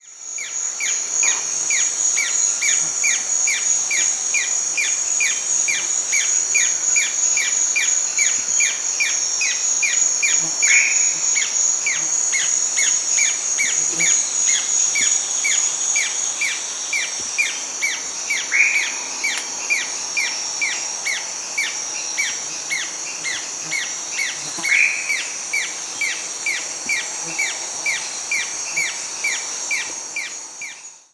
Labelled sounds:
Paradise Jacamar (Galbula dea)
- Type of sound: call
- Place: Roura, Montagne des Chevaux, French Guiana
- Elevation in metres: 110
- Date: 2020-05-14 17:30